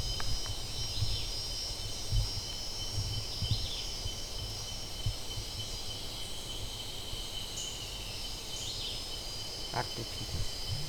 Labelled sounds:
Slate-colored Grosbeak (Saltator grossus)
- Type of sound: song